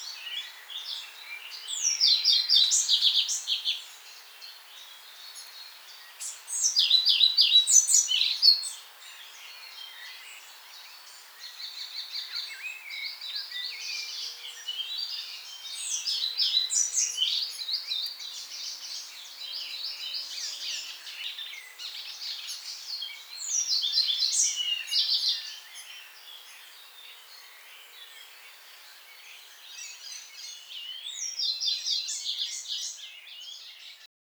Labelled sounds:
European Pied Flycatcher (Ficedula hypoleuca)
- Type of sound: song